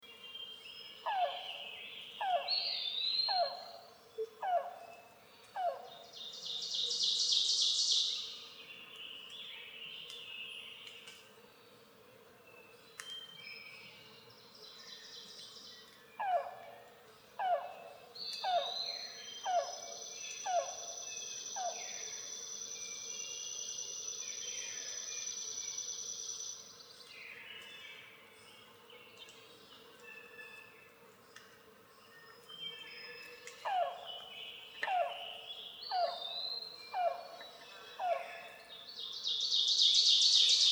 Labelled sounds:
Yellow-billed Cuckoo (Coccyzus americanus)
- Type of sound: song
- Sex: male
- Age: adult
- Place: Lancy Brook Wetlands Brookline / Mason, Hillsborough County, New Hampshire, United States
- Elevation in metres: 110
- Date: 2020-07-04 10:00